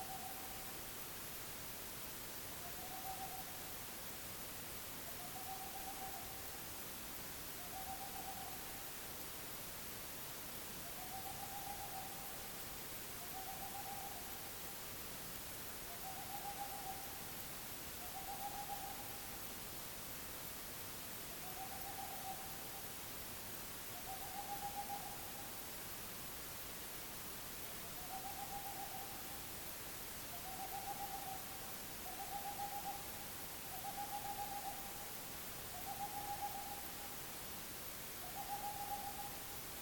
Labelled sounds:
Boreal Owl (Aegolius funereus)
- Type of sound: song